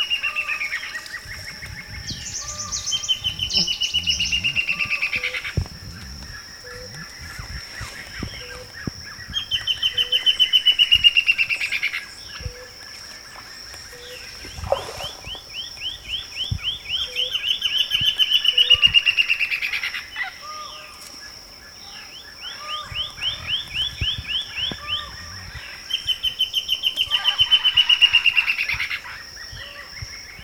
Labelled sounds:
White-browed Antbird (Myrmoborus leucophrys)
- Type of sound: song